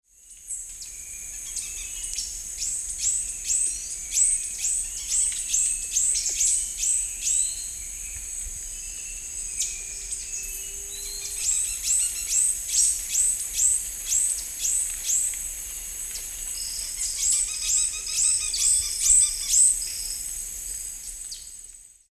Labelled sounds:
Golden-chested Tanager (Bangsia rothschildi)
- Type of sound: song
- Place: Esmeraldas: Playa de Oro, village and vicinity, Río Santiago, Ecuador
- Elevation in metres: 260
- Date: 1997-05-07